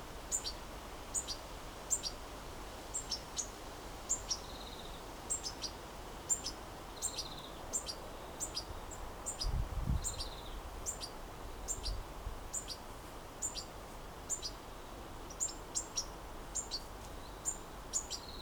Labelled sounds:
European Goldfinch (Carduelis carduelis)